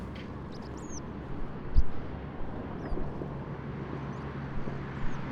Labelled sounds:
Red-throated Pipit (Anthus cervinus)
- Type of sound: flight call
- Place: Al Hamriya, Sharjah, United Arab Emirates
- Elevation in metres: 10
- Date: 2023-01-10 10:30